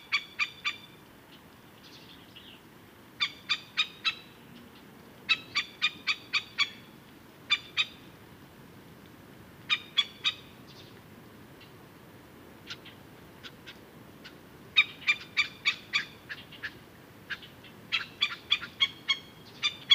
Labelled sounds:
Golden-fronted Woodpecker (Melanerpes aurifrons)
- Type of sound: call